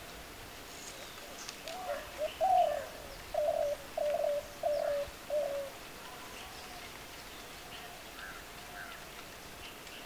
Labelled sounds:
Spotted Dove (Spilopelia chinensis)
- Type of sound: song
- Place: Sasan, Junagadh, Gujarat, India
- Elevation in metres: 150
- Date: 2012-02-13 16:30
- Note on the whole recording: One in dense tree in open acacia forest opposite Gir Birding Lodge